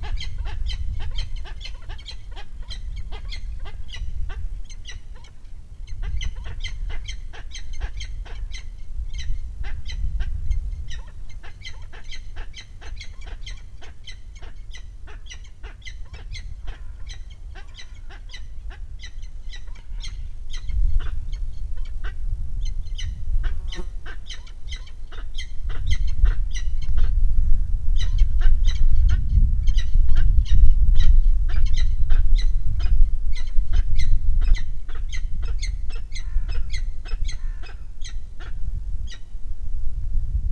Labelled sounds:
Peregrine Falcon (Falco peregrinus)
- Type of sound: alarm call